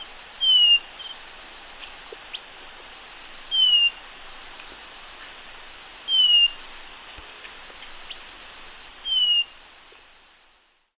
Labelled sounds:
Blue-naped Chlorophonia (Chlorophonia cyanea)